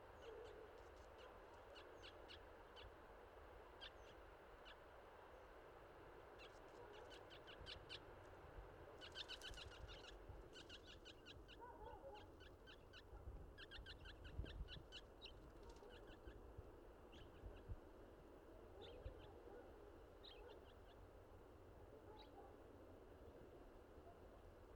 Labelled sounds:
Asian Rosy Finch (Leucosticte arctoa)